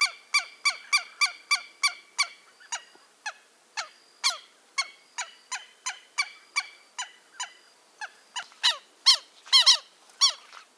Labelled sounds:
Southern Lapwing (Vanellus chilensis)
- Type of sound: call